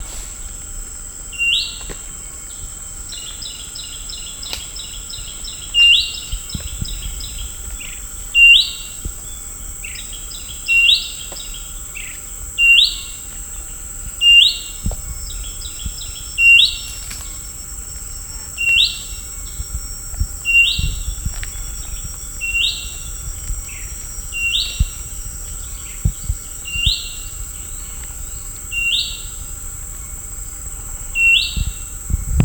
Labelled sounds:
Ferruginous Babbler (Pellorneum bicolor)
- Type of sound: call
- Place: Taman Negara, Sungai Relau, Merapoh, Pahang, Malaysia
- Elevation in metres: 180
- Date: 2024-04-06 18:04